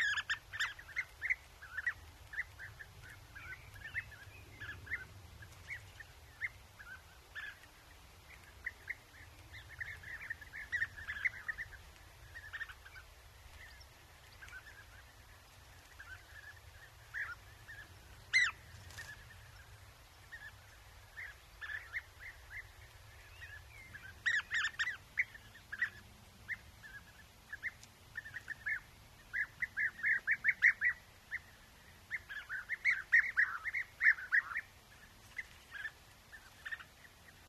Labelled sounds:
European Bee-eater (Merops apiaster)